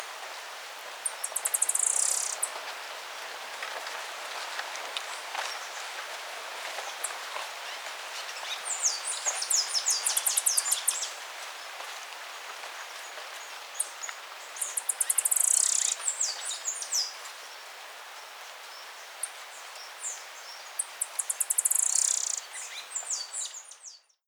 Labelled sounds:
Speckled Tanager (Ixothraupis guttata)
- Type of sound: call, song
- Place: RNA Arrierito Anqioqueño, Anorí, Antioquia, Colombia
- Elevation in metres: 1600
- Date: 2020-03-09 12:30
- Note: same ind. as XC533964